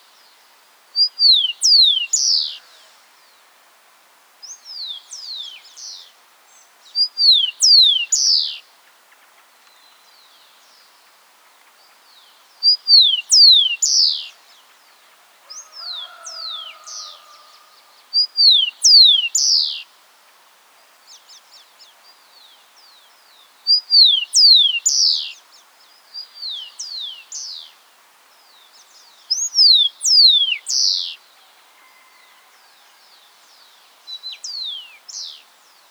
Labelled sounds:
Rufous-collared Sparrow (Zonotrichia capensis)
- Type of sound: song